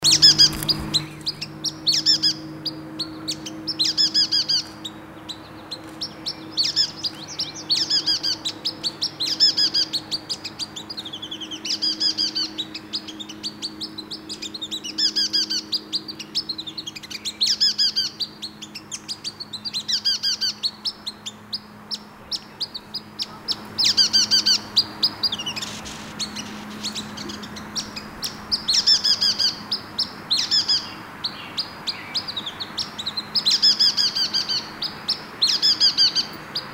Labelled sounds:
Brown-headed Nuthatch (Sitta pusilla)
- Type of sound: call
- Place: Cove Park, Knoxville, Tenneessee, United States
- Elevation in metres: 240
- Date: 2013-05-20 11:30